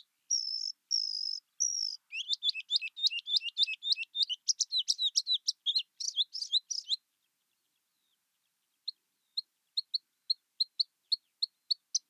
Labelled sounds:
Bluethroat (Luscinia svecica)
- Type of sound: song